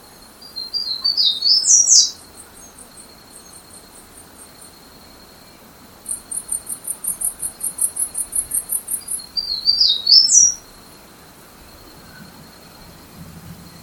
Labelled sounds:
Golden-crowned Warbler (Basileuterus culicivorus)
- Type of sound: song
- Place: Itaipu Pora, San Alberto, Alto Paraná, Paraguay
- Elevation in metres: 260
- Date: 2021-09-23 05:10
- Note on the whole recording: Authomatic Swift Recorder used. Habitat: Atlantic Forest